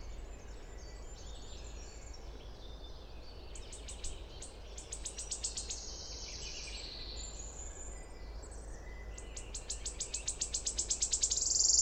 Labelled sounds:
Wood Warbler (Phylloscopus sibilatrix)
- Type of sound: song